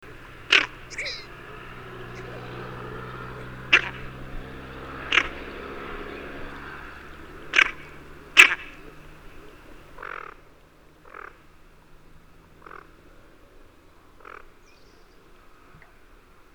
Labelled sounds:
Red-breasted Merganser (Mergus serrator)
- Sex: male
- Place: Northeast, Iceland
- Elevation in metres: 280
- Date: 1996-06-22